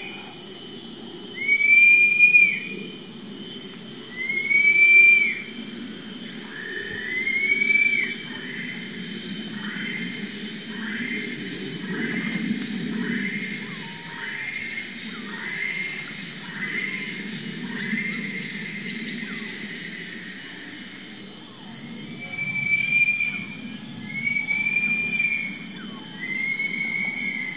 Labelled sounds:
Crested Partridge (Rollulus rouloul)
- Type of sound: song